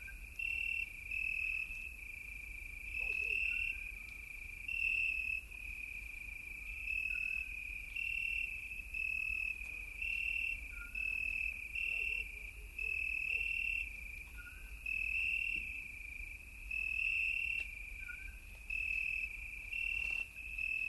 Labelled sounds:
Eurasian Scops Owl (Otus scops)
- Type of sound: song